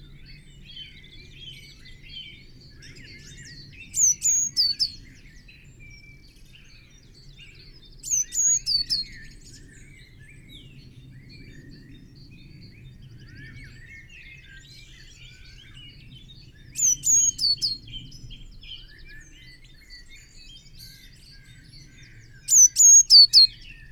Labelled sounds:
Eurasian Blue Tit (Cyanistes caeruleus)
- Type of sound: song